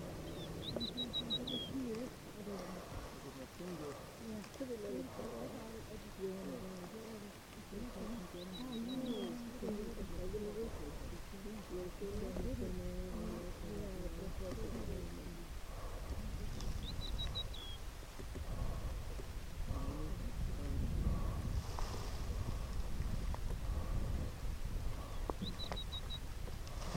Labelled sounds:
Asian Desert Warbler (Curruca nana)
- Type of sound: call
- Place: Sevrei, Ömnögovi, Mongolia
- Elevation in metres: 1500
- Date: 2018-06-13 08:30